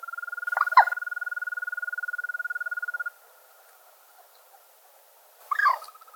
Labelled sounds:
Common Moorhen (Gallinula chloropus)
- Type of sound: call
- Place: Braccagni, Grosseto, Italy
- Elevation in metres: 10
- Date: 2016-03-22 14:30